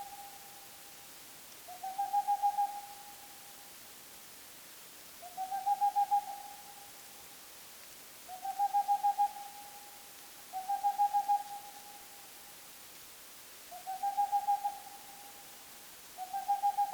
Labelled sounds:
Boreal Owl (Aegolius funereus)